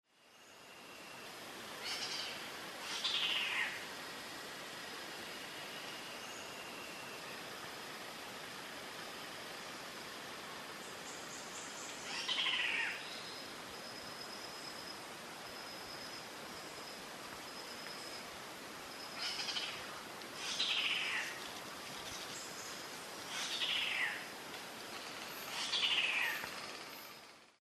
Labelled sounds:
Squirrel Cuckoo (Piaya cayana)
- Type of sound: call
- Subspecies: mesura
- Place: Bosque Protector Colonso, Tena, Napo, Ecuador
- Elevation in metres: 1300
- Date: 2011-12-12 09:00